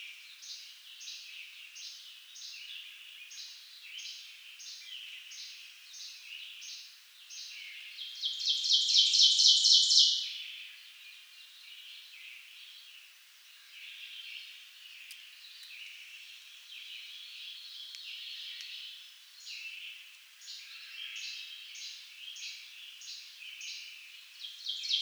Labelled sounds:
Ovenbird (Seiurus aurocapilla)
- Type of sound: song